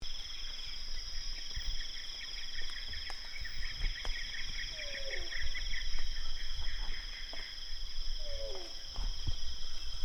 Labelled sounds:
Great Blue Turaco (Corythaeola cristata)
- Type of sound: call, song
- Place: Mbolozoc, Wele-Nzas, Equatorial Guinea
- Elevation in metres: 600
- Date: 2014-12-14 10:00
- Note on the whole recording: Two birds doing a long series of calls from a large tree in a patch of mature secondary within a matrix of agricultural land. Very last call in the recording was given by the bird as it was flying away. The birds were calling back to another pair of Corythaeola cristata (audible in the background)